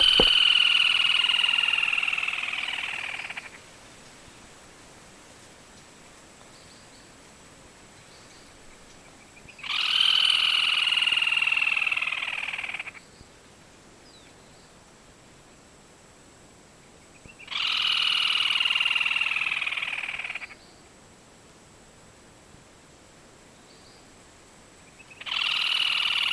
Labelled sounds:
Ruddy Crake (Laterallus ruber)
- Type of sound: song
- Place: Camino Vigia Chico, Quintana Roo, Mexico
- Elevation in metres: 10
- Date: 2017-01-17 16:30